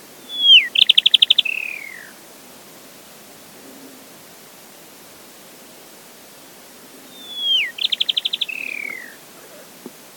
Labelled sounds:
African Rock Pipit (Anthus crenatus)
- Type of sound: song